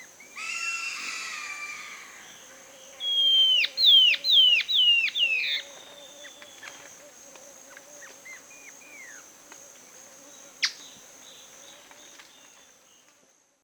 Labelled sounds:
Bare-eyed Antbird (Rhegmatorhina gymnops)
- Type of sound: song